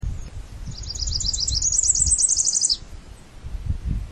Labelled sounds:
Tropical Parula (Setophaga pitiayumi)
- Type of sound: song
- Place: PARNA da Lagoa do Peixe, Tavares, Rio Grande do Sul, Brazil
- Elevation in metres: 0
- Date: 2011-09-21 08:00